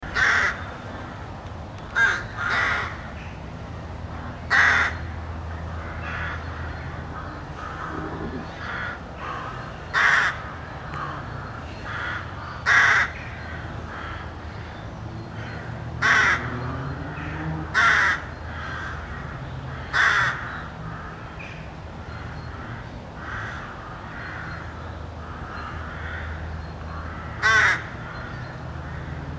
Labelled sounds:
Rook (Corvus frugilegus)
- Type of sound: call
- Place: Sande, Friesland, Niedersachsen, Sander See, Germany
- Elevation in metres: 0
- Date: 2015-03-12 17:12